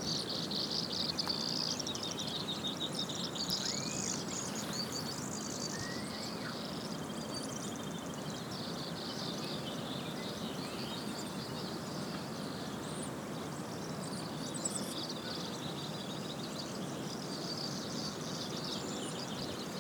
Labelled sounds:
Brewer's Sparrow (Spizella breweri)
- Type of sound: song